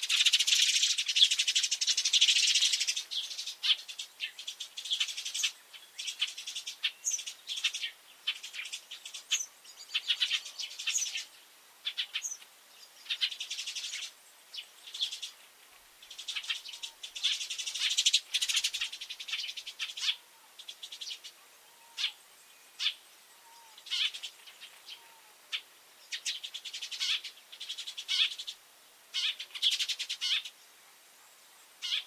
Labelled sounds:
Eurasian Tree Sparrow (Passer montanus)
- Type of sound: song